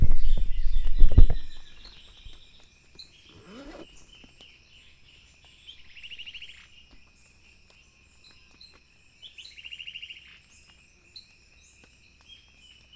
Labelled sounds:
Brown-rumped Foliage-gleaner (Automolus melanopezus)
- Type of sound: song
- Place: Peru
- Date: 2008-11-17